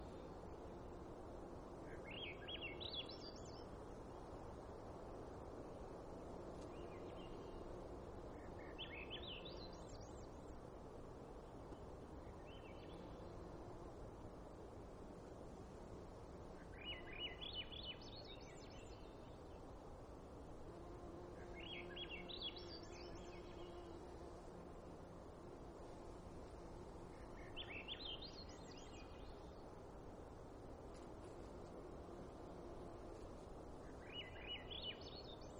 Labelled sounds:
Swainson's Thrush (Catharus ustulatus)
- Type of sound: song
- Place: Narvak Lake North, Alaska, United States
- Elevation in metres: 186
- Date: 2014-06-11